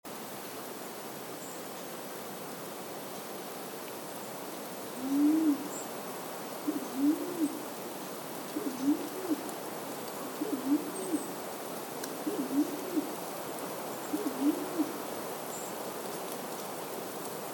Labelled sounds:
Band-tailed Pigeon (Patagioenas fasciata)
- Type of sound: song
- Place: Beaver, Tillamook County, Oregon, United States
- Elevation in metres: 900
- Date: 2016-07-27 08:30